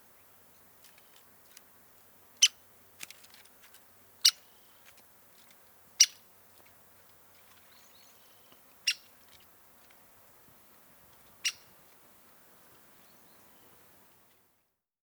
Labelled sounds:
Ladder-backed Woodpecker (Dryobates scalaris)